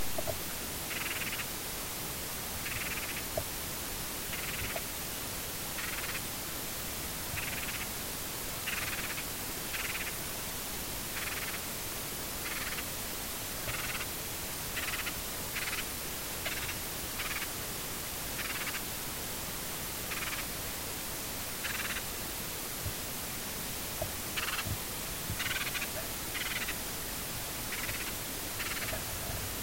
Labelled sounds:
Juniper Titmouse (Baeolophus ridgwayi)
- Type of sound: alarm call
- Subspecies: ridgwayi
- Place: Boise City, Cimarron County, Oklahoma, United States
- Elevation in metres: 1400
- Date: 2014-12-28 15:30
- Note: close to observer in a single juniper, agitated